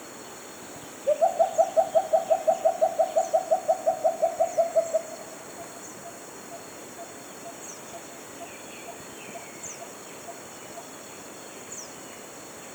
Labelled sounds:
Philippine Coucal (Centropus viridis)
- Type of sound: song
- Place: Pagbilao Zigzag Road (near Pagbilao), Quezon, Calabarzon, Philippines
- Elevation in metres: 170
- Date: 1985-04-13 07:15